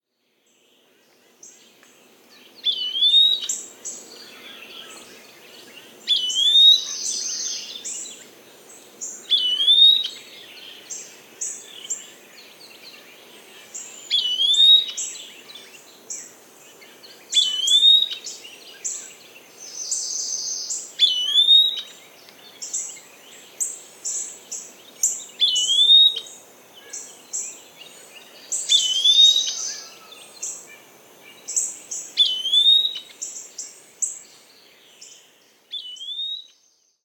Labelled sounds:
Eastern Wood Pewee (Contopus virens)
- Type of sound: subsong
- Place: Skidaway Island, Chatham County, GA USA, United States
- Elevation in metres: 0
- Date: 2019-07-01 07:00
- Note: This phrase is known as form 2, the one you are likely to hear later in the year